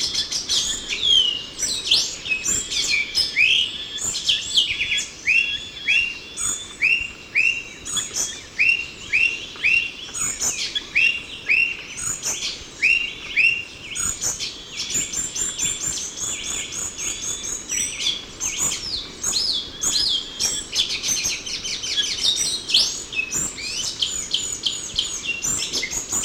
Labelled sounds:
Ochre-breasted Tanager (Chlorothraupis stolzmanni)
- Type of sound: dawn song